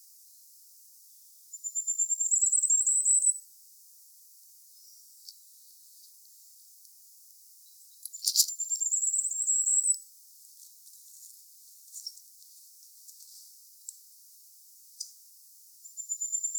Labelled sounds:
Common Firecrest (Regulus ignicapilla)
- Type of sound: song